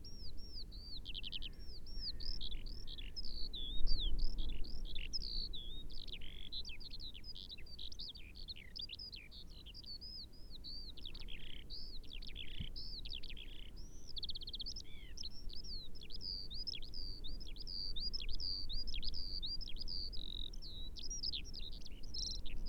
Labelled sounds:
Eurasian Skylark (Alauda arvensis)
- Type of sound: song